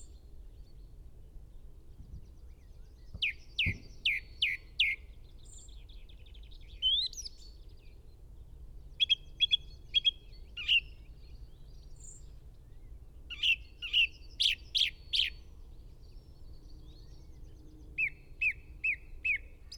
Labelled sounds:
Song Thrush (Turdus philomelos)
- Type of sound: song